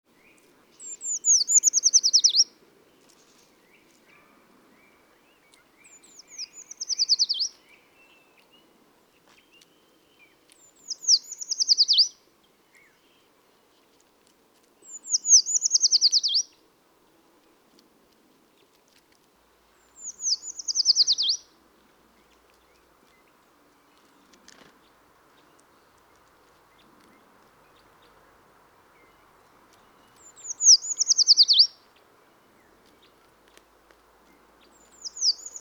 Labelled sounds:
Eurasian Treecreeper (Certhia familiaris)
- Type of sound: song
- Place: Stora Valsjön, Unden, Västergötland, Sweden
- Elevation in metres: 180
- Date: 2014-03-29 13:42